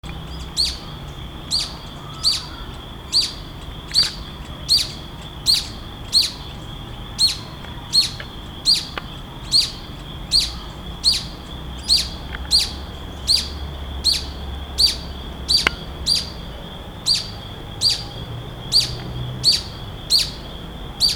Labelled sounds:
Golden-crowned Flycatcher (Myiodynastes chrysocephalus)
- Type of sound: call
- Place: Bosques del Colegio San Luis Gonzaga (Manizales, Caldas), Colombia
- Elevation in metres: 2100
- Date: 2012-11-09 12:01